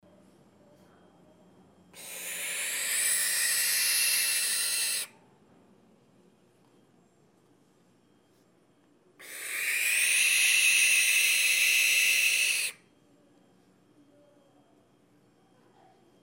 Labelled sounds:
American Barn Owl (Tyto furcata)
- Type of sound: alarm call
- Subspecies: contempta
- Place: Hoya de Loja - Área Urbana, Ecuador
- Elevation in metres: 2100
- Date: 2013-10-22 18:30
- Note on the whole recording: One chick in the nest, really angry. On the ceiling of the Veterinary Faculty - Universidad Nacional de Loja